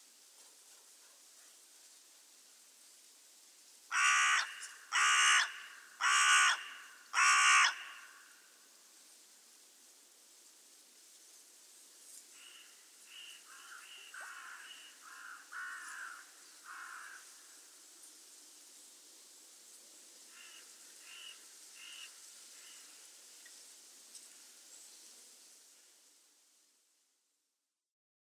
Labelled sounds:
Hooded Crow (Corvus cornix)
- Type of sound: call